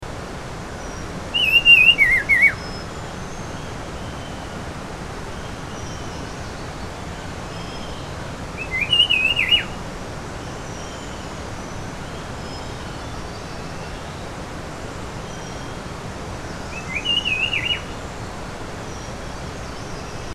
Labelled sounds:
Sikkim Wedge-billed Babbler (Stachyris humei)
- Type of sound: song
- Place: Eaglenest Wildlife Sanctuary, Arunachal Pradesh, India
- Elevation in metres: 1300
- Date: 2012-04-24 07:30
- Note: response to playback. Possibly the same pair of birds recorded in 2011 - XC80051-2 and XC79951-4